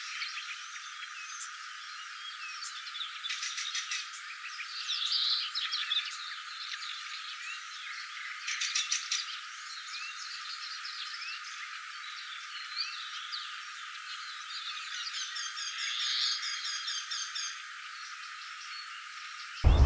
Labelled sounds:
Eurasian Wryneck (Jynx torquilla)
- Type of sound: call